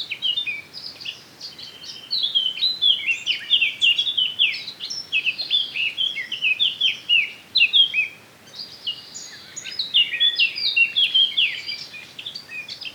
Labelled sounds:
Eurasian Blackcap (Sylvia atricapilla)
- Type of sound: song